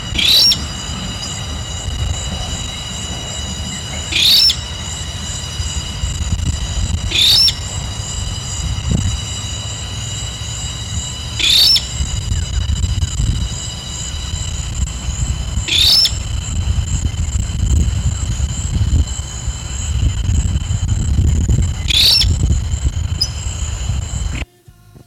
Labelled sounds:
Buff-banded Rail (Hypotaenidia philippensis)
- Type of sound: call
- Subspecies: lacustris
- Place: Jayapura International Airport, Sentani, Papua Barat. Indonesia, Indonesia